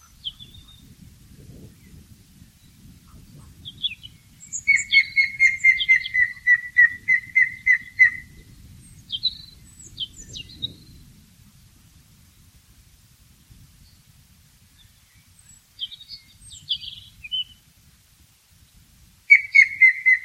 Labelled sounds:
Grey-headed Woodpecker (Picus canus)
- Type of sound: call